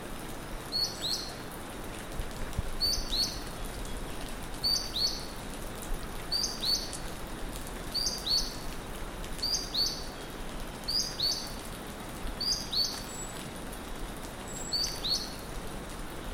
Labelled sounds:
Hodgson's Hawk-Cuckoo (Hierococcyx nisicolor)
- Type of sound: song
- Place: Trongsa, Trongsa, Bhutan
- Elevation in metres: 2200
- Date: 2015-06-09 07:30